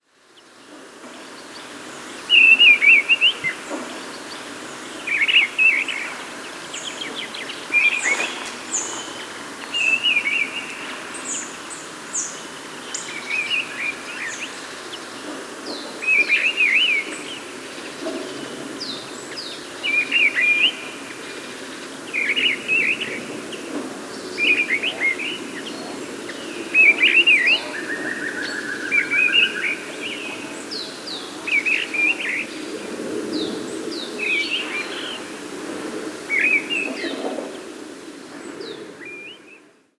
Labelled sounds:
Mistle Thrush (Turdus viscivorus)
- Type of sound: song
- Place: Boscochiesanuova, Verona, Veneto, Italy
- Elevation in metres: 1100
- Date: 2017-02-18 12:00